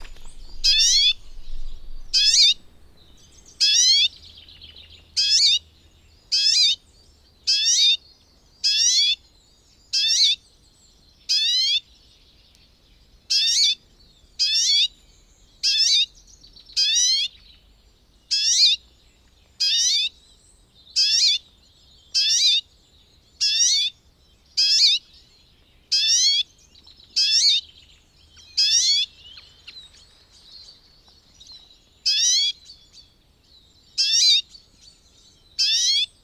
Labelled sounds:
Eurasian Siskin (Spinus spinus)
- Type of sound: call
- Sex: female
- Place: Kielder Forest, Northumberland, England, United Kingdom
- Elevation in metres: 200
- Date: 2003-03-15 08:00